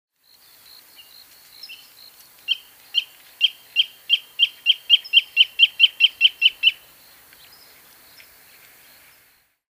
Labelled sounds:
Wrentit (Chamaea fasciata)
- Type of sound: song
- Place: Rice Canyon, Chula Vista, San Diego County, California, United States
- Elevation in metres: 90
- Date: 2018-10-24 17:33